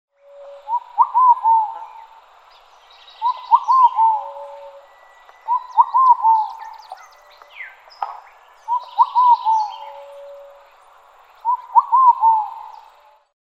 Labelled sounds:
Ruddy Pigeon (Patagioenas subvinacea)
- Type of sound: song
- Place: Caño Colorado, Monagas 0 -, Venezuela
- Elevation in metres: 20
- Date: 1994-07-16